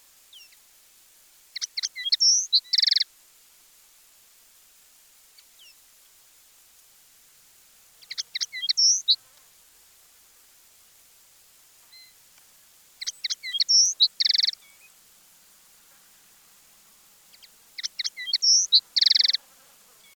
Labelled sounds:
Common Linnet (Linaria cannabina)
- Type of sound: song